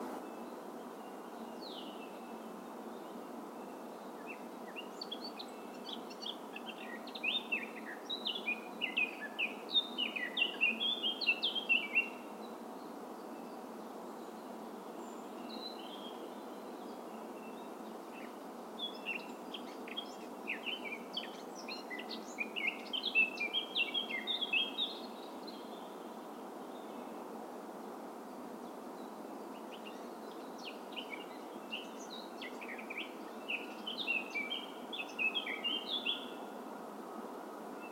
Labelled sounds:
Eurasian Blackcap (Sylvia atricapilla)
- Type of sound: song
- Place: Augsburg, Augsburger Stadtwald, Haunstetter Geräumt -dohei, Germany
- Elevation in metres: 500
- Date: 2016-06-22 15:30
- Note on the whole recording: "...& subsong" -- in mixed forest -- sound was trapped -- at 16:50-17:53 'more silent subsong ..[?-likley]'